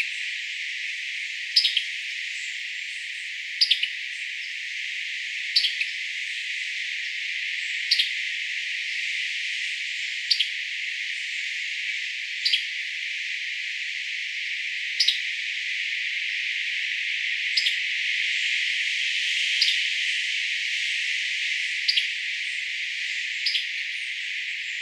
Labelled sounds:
Summer Tanager (Piranga rubra)
- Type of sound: call